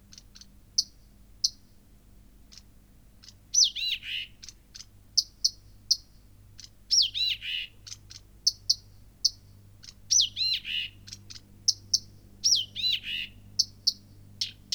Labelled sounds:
Blyth's Reed Warbler (Acrocephalus dumetorum)